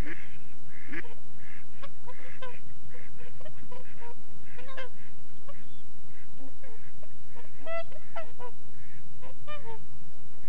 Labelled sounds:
Whooper Swan (Cygnus cygnus)
- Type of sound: nocturnal flight call